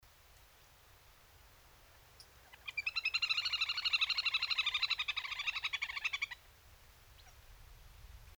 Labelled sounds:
Little Grebe (Tachybaptus ruficollis)
- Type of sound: song
- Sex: female, male
- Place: laguna del rincón, córdoba, andalucía, Spain
- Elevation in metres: 340
- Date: 2018-04-08